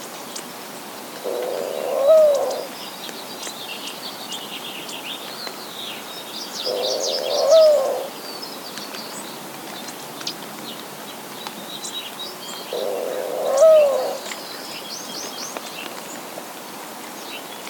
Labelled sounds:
Mourning Dove (Zenaida macroura)
- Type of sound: call
- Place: Brackett Field Airport (near San Dimas), Los Angeles County, California, United States
- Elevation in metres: 300
- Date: 2020-04-12 13:03
- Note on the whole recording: Recorded at a range of about four meters while the bird was perched in the middle of a short pine. There might have been a nest; it was dark and hard to see well. Equipment: Sony PCM-M10 and a Sennheiser ME67. Edits: trimmed and normalized to -3 dB